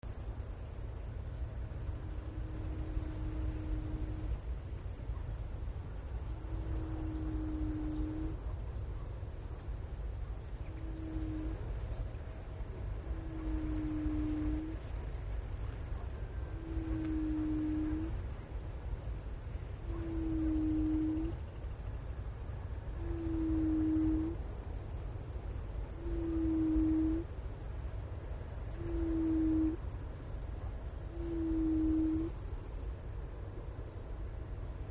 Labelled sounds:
Common Buttonquail (Turnix sylvaticus)
- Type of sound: song
- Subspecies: sylvaticus
- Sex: female
- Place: sidi moussa-oualidia, el jadida, marruecos, Morocco
- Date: 2017-06-23
- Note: Sesión 23 de canto de una hembra. En esta ocasión sólo conseguí grabar de cerca uno de los ejemplares y no los dos. Volví a repetir localidad en la parcela donde grabé el día 21 de junio pues se dio la peculiar circunstancia de que había dos hembras de torillo cantando a la vez pues sus territorios eran anexos. Coloqué dos grabadoras intentando que cada uno de los aparatos coincidieran cerca del cantadero de cada uno de los ejemplares. Por desgracia hay motores de gasolina cercanos que los lugareños utilizan para accionar bombas de agua con las que regar sus parcelas de cultivo, pero el audio tiene el suficiente interés ornitológico como para subirlo a la web aun con un fuerte filtraje el cual, por otra parte, no parece afectar al canto demasiado debido a su concreto rango de frecuencia sonora. El torillo andaluz tiene una interesante inversión en los papeles sexuales poco frecuente en las aves, ya que la hembra, que es más colorida y casi un tercio mayor que el macho, canta y defiende el territorio mientras que él es quien incuba y cuida de los polluelos